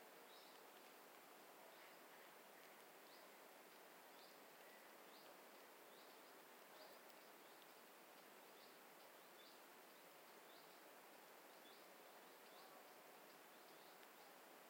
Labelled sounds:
Common Chiffchaff (Phylloscopus collybita)
- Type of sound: call